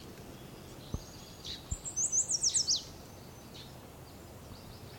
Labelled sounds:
American Yellow Warbler (Setophaga aestiva)
- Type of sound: song
- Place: Cache Creek Settling Basin, Yolo County, California, United States
- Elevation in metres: 10
- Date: 2015-07-05 08:30
- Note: singing territorial bird in location where they are rare (nearly extirpated) breeders